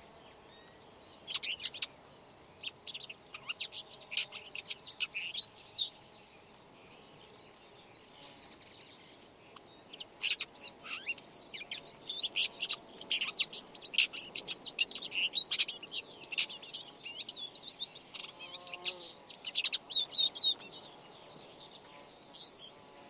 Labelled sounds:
Red-backed Shrike (Lanius collurio)